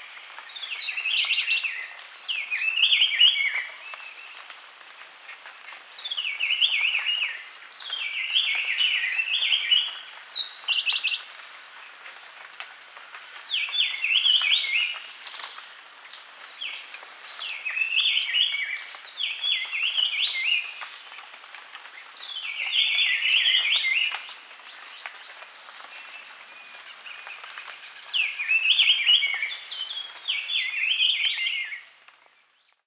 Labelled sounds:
Brown-cheeked Fulvetta (Alcippe poioicephala)
- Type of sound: song